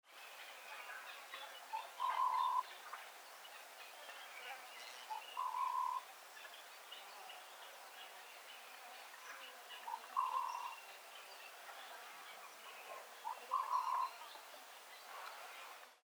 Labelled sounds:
Ring-necked Dove (Streptopelia capicola)
- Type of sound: song
- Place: East part of Queen Elizabeth National Park, Uganda
- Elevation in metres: 950
- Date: 2015-03-03 08:27